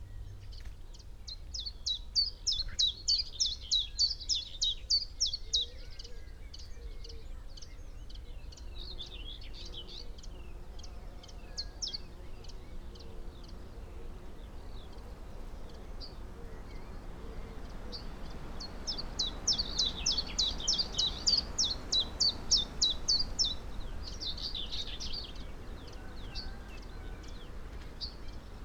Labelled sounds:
Common Chiffchaff (Phylloscopus collybita)